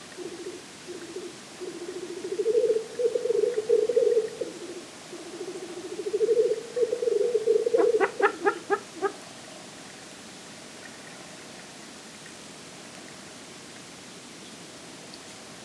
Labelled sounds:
Black Grouse (Lyrurus tetrix)
- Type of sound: song